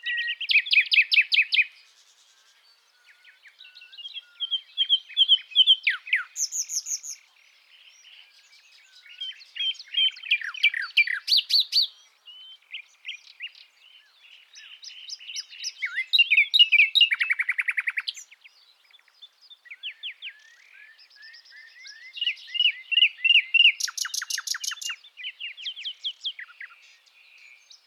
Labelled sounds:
Common Nightingale (Luscinia megarhynchos)
- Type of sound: song